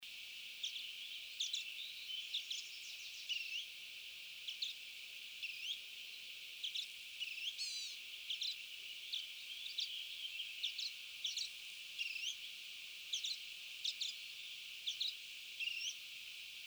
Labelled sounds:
Blue-grey Gnatcatcher (Polioptila caerulea)
- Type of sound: song
- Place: Palmyra, NJ, United States
- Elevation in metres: 0
- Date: 2013-05-01 14:00